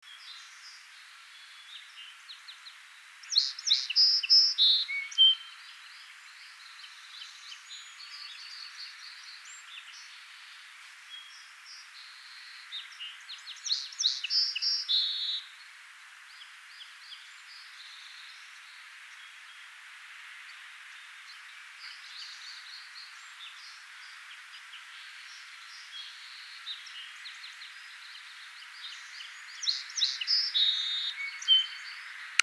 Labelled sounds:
Song Sparrow (Melospiza melodia)
- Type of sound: song
- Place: Willamette Bluff, North Portland, Multnomah County, Oregon, United States
- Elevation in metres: 50
- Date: 2020-06-19 10:12